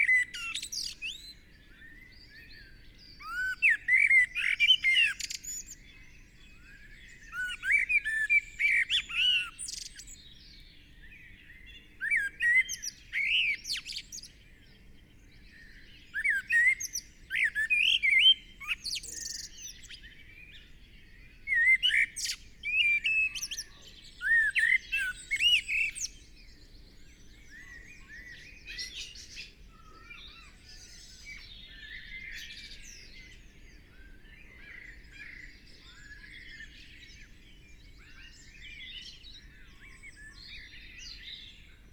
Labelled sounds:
Common Blackbird (Turdus merula)
- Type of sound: song